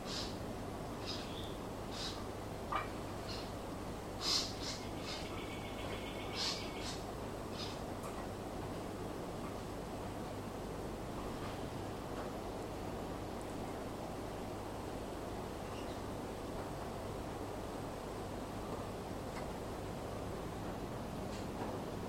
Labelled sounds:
Spectacled Monarch (Symposiachrus trivirgatus)
- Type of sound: call